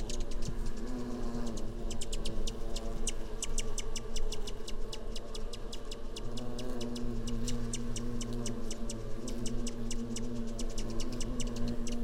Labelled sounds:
Rufous Hummingbird (Selasphorus rufus)